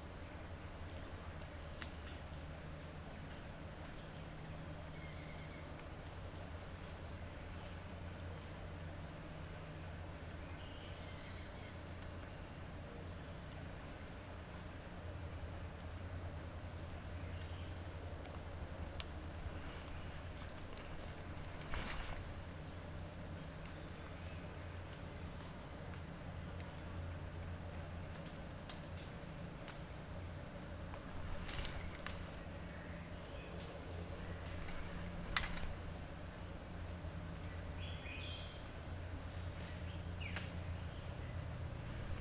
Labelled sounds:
Sakhalin Leaf Warbler (Phylloscopus borealoides)
- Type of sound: call